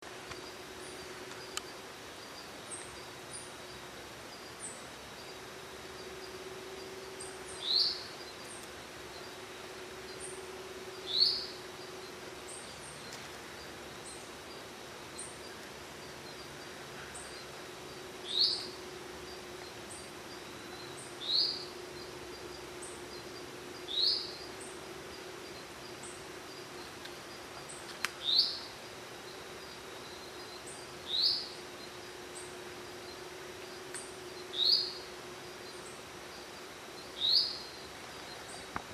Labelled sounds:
Yellow-olive Flatbill (Tolmomyias sulphurescens)
- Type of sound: call
- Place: Borebi, São Paulo, Brazil
- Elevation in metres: 700
- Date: 2013-05-07 10:00